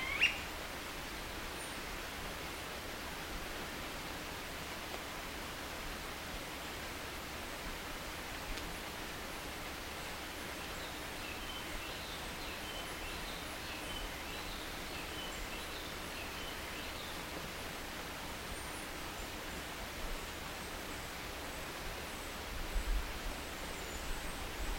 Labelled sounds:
Strong-billed Woodcreeper (Xiphocolaptes promeropirhynchus)
- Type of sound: song